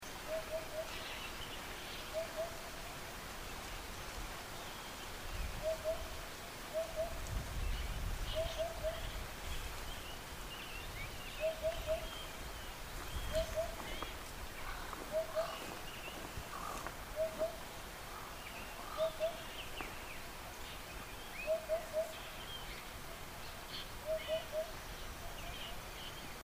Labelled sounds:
Eurasian Hoopoe (Upupa epops)
- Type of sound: song
- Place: Western Siem Pang area 1, Cambodia
- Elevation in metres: 74
- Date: 2011-02-15 08:00